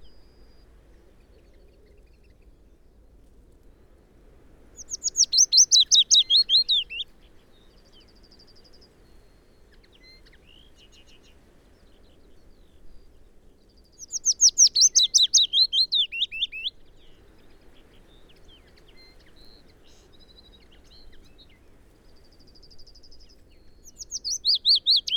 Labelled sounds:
Willow Warbler (Phylloscopus trochilus)
- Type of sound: song